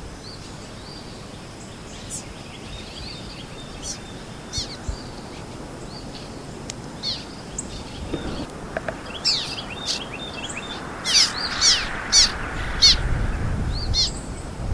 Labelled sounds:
American Cliff Swallow (Petrochelidon pyrrhonota)
- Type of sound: call